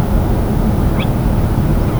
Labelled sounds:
Spotted Crake (Porzana porzana)
- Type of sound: nocturnal flight call
- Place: Châlons-en-Champagne, Marne, Grand Est, France
- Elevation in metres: 80
- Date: 2020-04-05 05:30